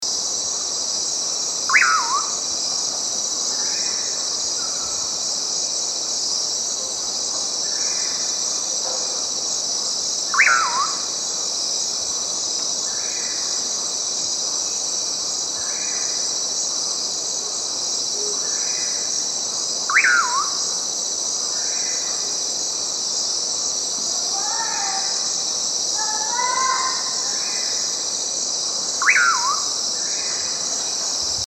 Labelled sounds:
Pauraque (Nyctidromus albicollis)
- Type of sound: song
- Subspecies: albicollis
- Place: Novo Progresso, State of Pará, Brazil
- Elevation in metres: 260
- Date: 2019-06-18 19:00